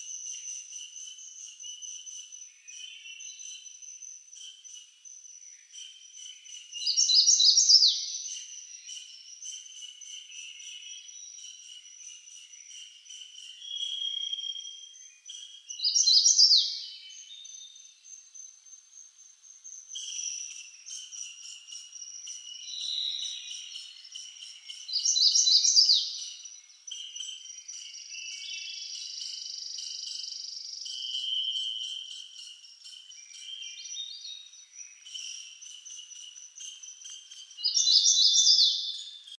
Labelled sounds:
Magnolia Warbler (Setophaga magnolia)
- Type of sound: song